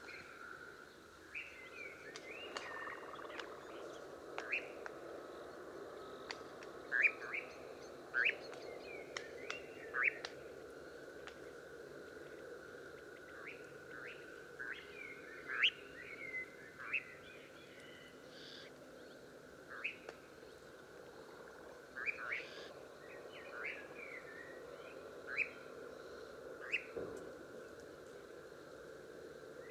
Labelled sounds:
European Nightjar (Caprimulgus europaeus)
- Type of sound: song